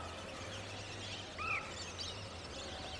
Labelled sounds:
Common Moorhen (Gallinula chloropus)
- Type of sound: call
- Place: Durgapur, Bardhaman, West Bengal, India
- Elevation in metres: 100
- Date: 2014-05-22 06:00
- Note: Equipment: Canon Powershot SX150IS